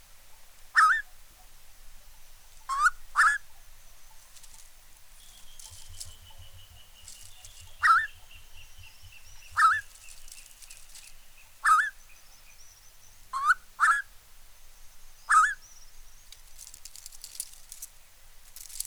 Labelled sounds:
Plain-tailed Nighthawk (Nyctiprogne vielliardi)
- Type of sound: song